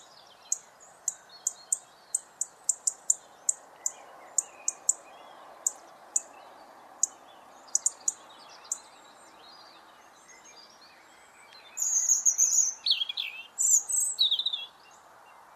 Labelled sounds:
European Robin (Erithacus rubecula)